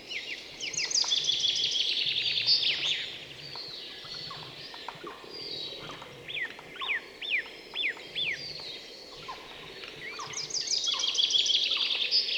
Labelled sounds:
Eurasian Three-toed Woodpecker (Picoides tridactylus)
- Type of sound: drumming